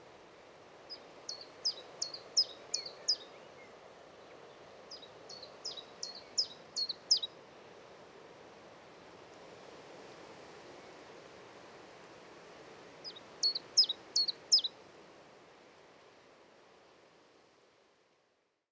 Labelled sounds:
Common Chiffchaff (Phylloscopus collybita)
- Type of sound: song